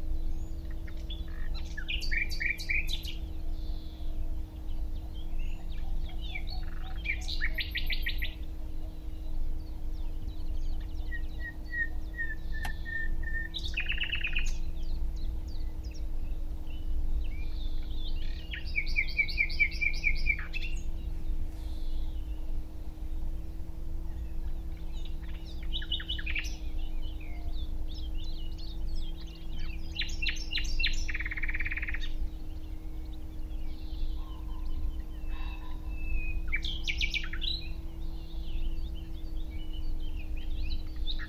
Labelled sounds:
Common Nightingale (Luscinia megarhynchos)
- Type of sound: song